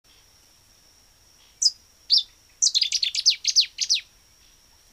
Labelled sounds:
Cetti's Warbler (Cettia cetti)
- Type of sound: song
- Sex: male
- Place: brazo del este, sevilla, andalucía, Spain
- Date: 2016-08-13